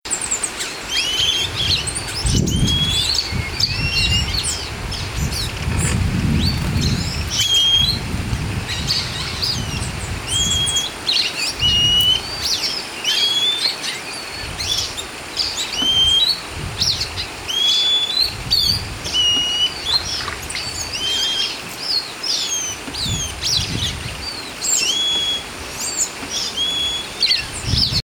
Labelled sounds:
Rusty-margined Flycatcher (Myiozetetes cayanensis)
- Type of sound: call, song
- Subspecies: cayanensis
- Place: Guarayos, Departamento de Santa Cruz, Bolivia
- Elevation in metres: 260
- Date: 2019-04-01 12:09